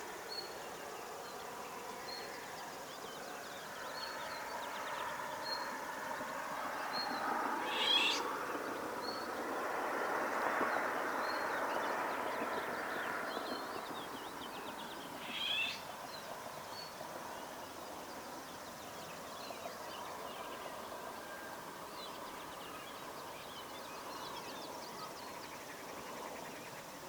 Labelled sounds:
Eurasian Golden Oriole (Oriolus oriolus)